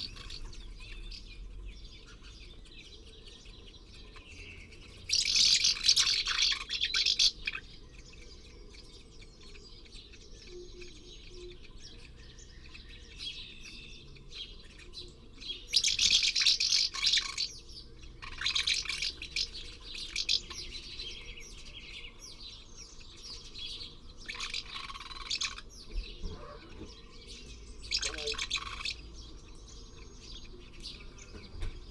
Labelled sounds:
Common House Martin (Delichon urbicum)